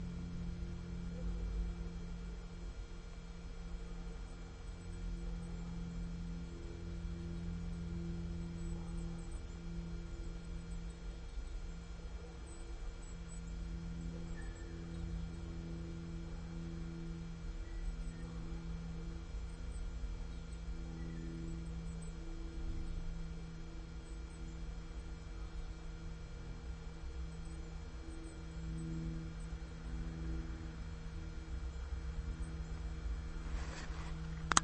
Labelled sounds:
Great Tit (Parus major)
- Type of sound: aberrant, imitation, song, mimicry/imitation
- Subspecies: major
- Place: Gmina Kęty (near Kęty), Powiat oświęcimski, Małopolskie, Poland
- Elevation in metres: 280
- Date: 2021-02-09 14:44